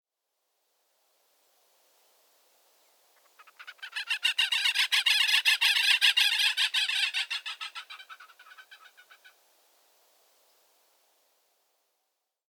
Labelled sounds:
Southern Lapwing (Vanellus chilensis)
- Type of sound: call
- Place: Tranque Palo Colorado, Chile
- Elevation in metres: 120
- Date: 2021-07-11 09:30